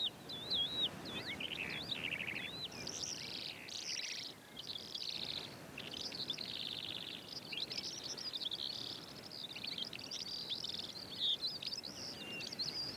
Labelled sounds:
Calandra Lark (Melanocorypha calandra)